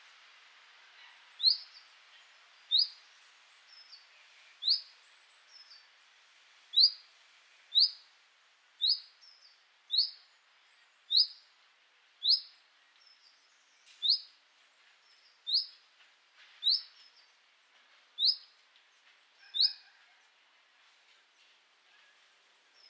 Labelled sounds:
Common Chaffinch (Fringilla coelebs)
- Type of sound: call
- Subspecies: coelebs
- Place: Jardin des Tuileries, Paris, Paris, Île-de-France, France
- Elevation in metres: 30
- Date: 2019-04-08 12:00
- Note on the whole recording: Bird calling from a branch. Distance: <3m Equipment: Tascam DR-05 + Sennheiser ME66/K6 + Rycote Windjammer